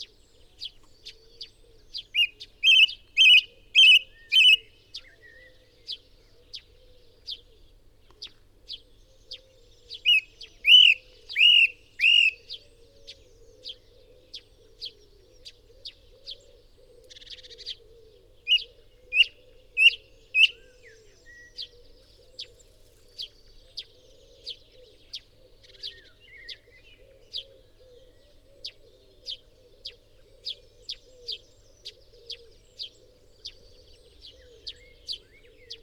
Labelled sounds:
Song Thrush (Turdus philomelos)
- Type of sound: song